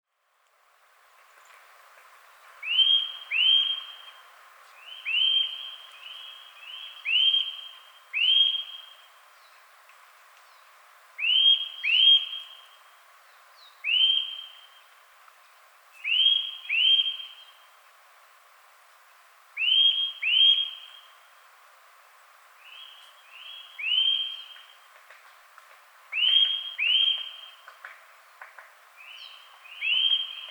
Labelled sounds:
Eurasian Nuthatch (Sitta europaea)
- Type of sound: song
- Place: Działdowo (near Malinowo), Działdowo County, Warmian-Masurian Voivodeship, Poland
- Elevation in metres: 170
- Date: 2014-02-23 11:30
- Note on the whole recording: Habitat: old coniferous forest